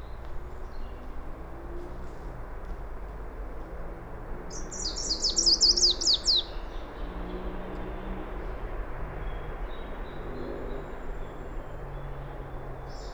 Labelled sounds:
Greenish Warbler (Phylloscopus trochiloides)
- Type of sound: song
- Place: Arrondissement de Verviers (near Waimes), Liege, Wallonia, Belgium
- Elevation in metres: 700
- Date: 2023-06-10 19:00